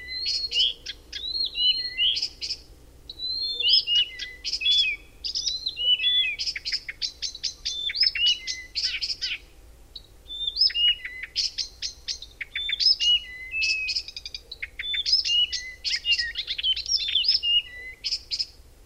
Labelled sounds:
Blyth's Reed Warbler (Acrocephalus dumetorum)